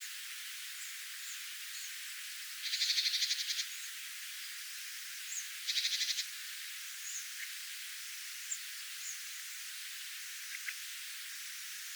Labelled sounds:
Great Tit (Parus major)
- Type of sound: alarm call
- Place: Augsburg, Siebentischwald, Siebenbrunner Quellflur, Germany
- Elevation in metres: 500
- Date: 2012-12-06 08:00